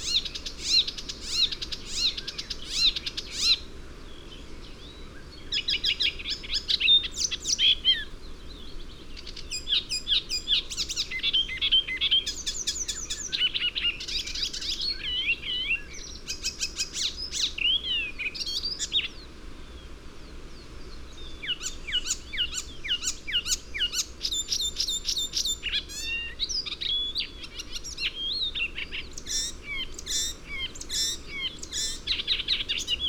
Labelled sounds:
Icterine Warbler (Hippolais icterina)
- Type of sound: song